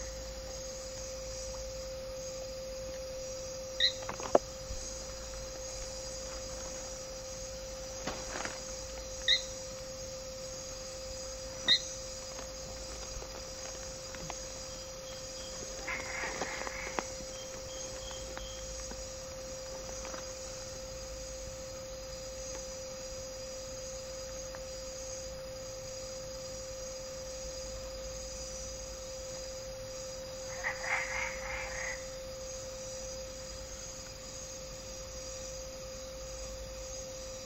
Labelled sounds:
Boana raniceps